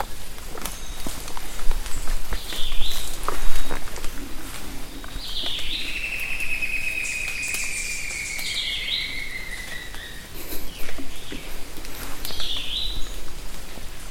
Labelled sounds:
Plain-brown Woodcreeper (Dendrocincla fuliginosa)
- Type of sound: song
- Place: Sabanalarga, Antioquia, Colombia
- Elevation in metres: 1000
- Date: 2017-06-15 07:30
- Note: A single individual heard on canopy in forest interior of premontane forest. Recording distance was 10 meters